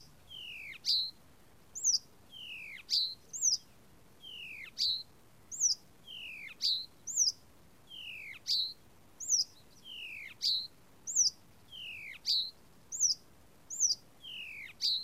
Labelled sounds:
Blyth's Reed Warbler (Acrocephalus dumetorum)
- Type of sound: song
- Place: Gmina Hajnówka (near Hajnówka), hajnowski, podlaskie, Poland
- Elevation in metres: 160
- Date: 2015-06-07 02:00